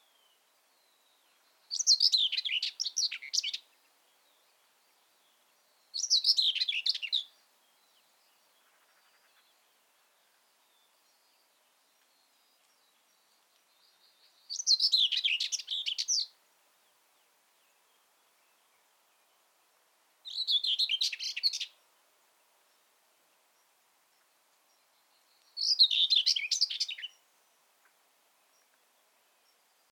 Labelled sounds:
Common Whitethroat (Curruca communis)
- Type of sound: song